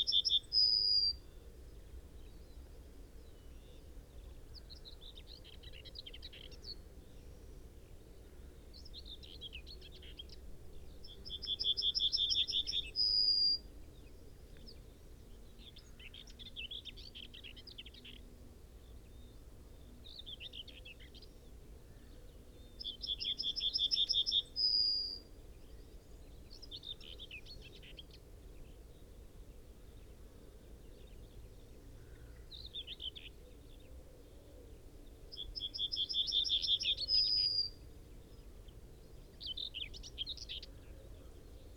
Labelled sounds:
Yellowhammer (Emberiza citrinella)
- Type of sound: song